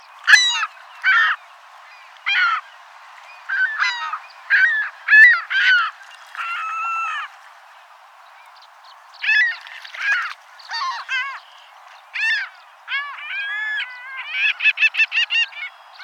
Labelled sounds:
Ring-billed Gull (Larus delawarensis)
- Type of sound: call
- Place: Lakeshore State Park, Milwaukee, WI, United States
- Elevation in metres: 180
- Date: 2010-05-31 05:30